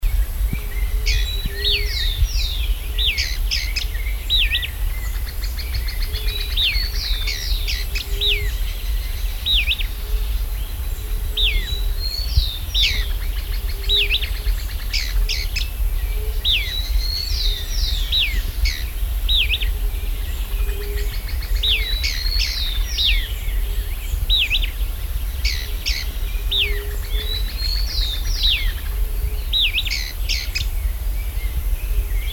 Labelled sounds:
Euler's Flycatcher (Lathrotriccus euleri)
- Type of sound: dawn song
- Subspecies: euleri
- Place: Salta: Gallinato, 1370 m, Argentina
- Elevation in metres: 1370
- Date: 2022-12-31 06:14